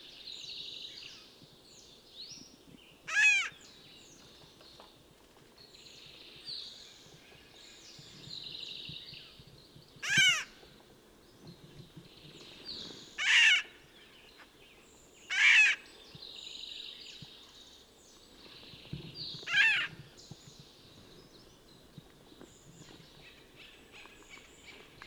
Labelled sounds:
Acorn Woodpecker (Melanerpes formicivorus)